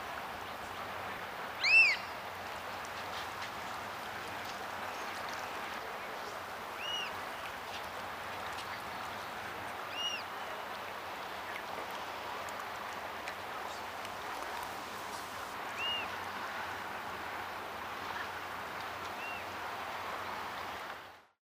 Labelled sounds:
Black Oystercatcher (Haematopus bachmani)